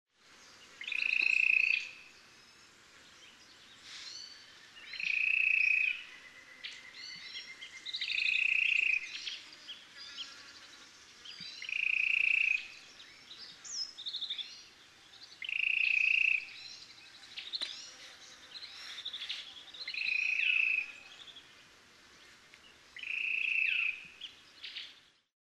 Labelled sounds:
Brubru (Nilaus afer)
- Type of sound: song
- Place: Kiang West, Lower River, Gambia
- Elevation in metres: 40
- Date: 2018-06-22 09:30